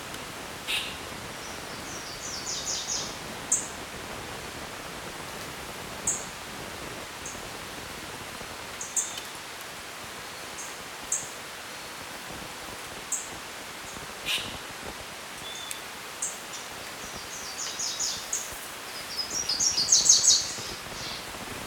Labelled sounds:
Slate-throated Whitestart (Myioborus miniatus)